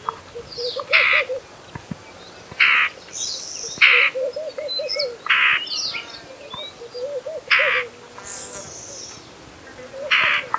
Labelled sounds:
Common Whitethroat (Curruca communis)
- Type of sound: alarm call
- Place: Ventersdorp, Southern DC, North West, South Africa
- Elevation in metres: 1500
- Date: 2019-03-30 07:30